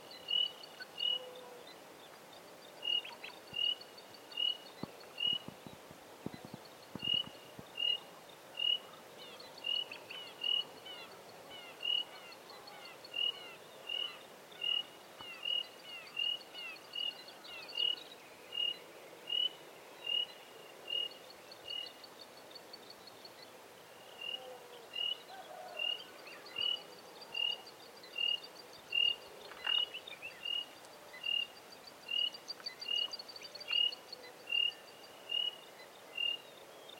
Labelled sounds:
Barred Wren-Warbler (Calamonastes fasciolatus)
- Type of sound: call
- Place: Klerksdorp, Southern DC, North West, South Africa
- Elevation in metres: 1500
- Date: 2018-10-20 05:30
- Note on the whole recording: Bird was calling from acaia thicket